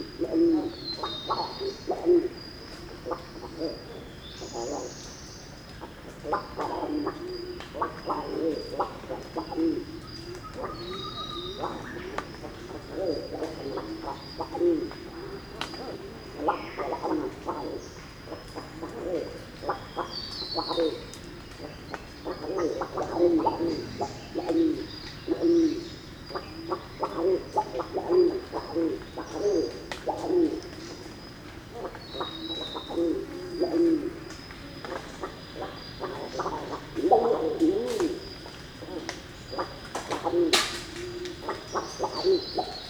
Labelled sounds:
Wompoo Fruit Dove (Ptilinopus magnificus)